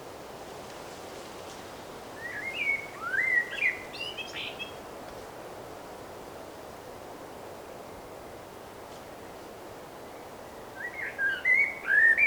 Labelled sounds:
Common Blackbird (Turdus merula)
- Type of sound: song